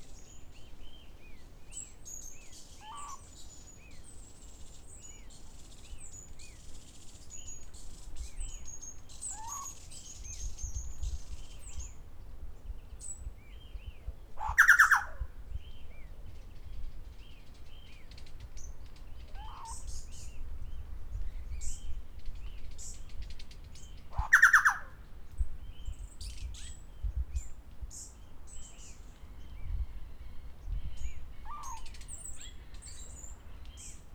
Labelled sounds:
Chucao Tapaculo (Scelorchilus rubecula)